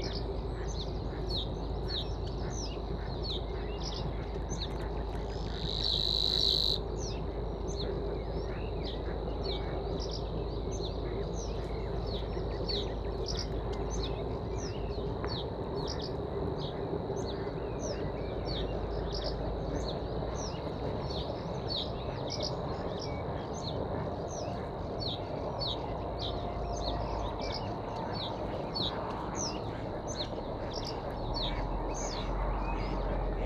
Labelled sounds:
Common Reed Bunting (Emberiza schoeniclus)
- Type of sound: song